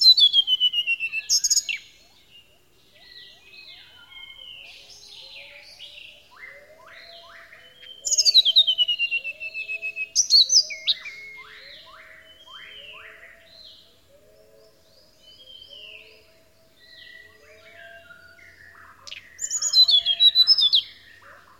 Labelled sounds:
Hill Blue Flycatcher (Cyornis whitei)
- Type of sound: song